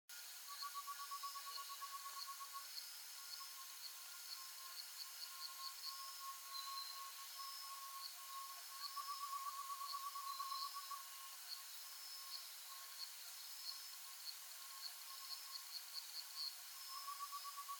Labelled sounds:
Amazonian Pygmy Owl (Glaucidium hardyi)
- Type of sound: song
- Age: adult
- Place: Chalalán Lodge, Parque Nacional Madidi, La Paz, Bolivia
- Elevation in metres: 360
- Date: 2023-10-30 05:30
- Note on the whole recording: not seen; multiple birds, all distant or farther; interval shortened at 0:56